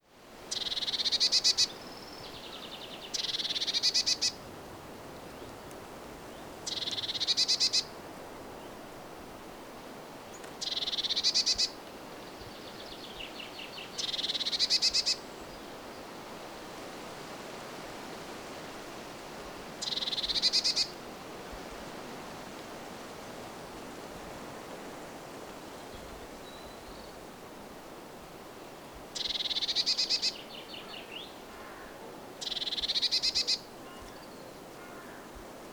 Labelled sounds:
Eurasian Blue Tit (Cyanistes caeruleus)
- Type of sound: alarm call
- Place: Puycelsi, Tarn, Occitanie, France
- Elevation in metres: 240
- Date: 2017-04-15 15:15